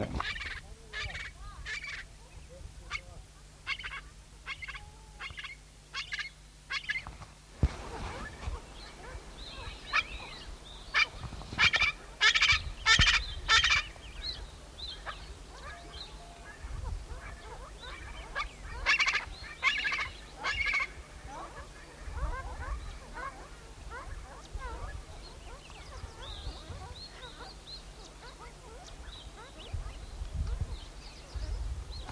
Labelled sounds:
Tibetan Eared Pheasant (Crossoptilon harmani)
- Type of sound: song
- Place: 1 hour from Lhasa, China
- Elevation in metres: 4200
- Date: 2005-06-24
- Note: Previously published on AVoCet as AV5009. Certainty: 100%. ID determined by: seen. GPS: Google Earth. Habitat: steep scrubby slopes